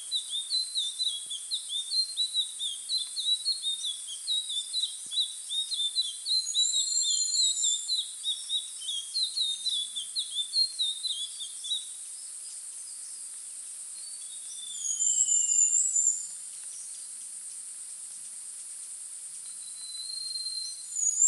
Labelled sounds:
Sunda Warbler (Phylloscopus grammiceps)
- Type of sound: song